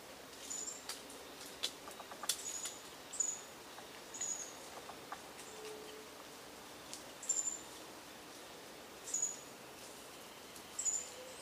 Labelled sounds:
White-wedged Piculet (Picumnus albosquamatus)
- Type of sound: subsong
- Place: Jaboticabal, São Paulo, Brazil
- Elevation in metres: 600
- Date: 2022-08-21 09:14